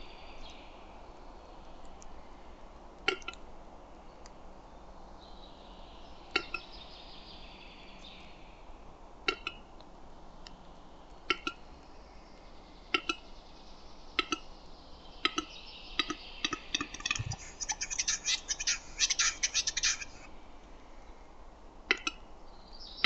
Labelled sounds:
Western Capercaillie (Tetrao urogallus)